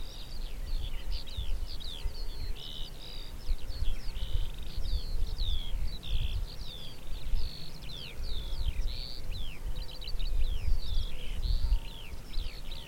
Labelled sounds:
Eurasian Skylark (Alauda arvensis)
- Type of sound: song
- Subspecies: arvensis
- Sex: male
- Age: adult
- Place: Dejtár, Balassagyarmat District, Nógrád County, Hungary
- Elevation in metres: 130
- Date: 2022-03-27 06:04
- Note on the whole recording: No modification. Seminatural pasture, early morning chorus of Eurasian Skylarks singing high in the sky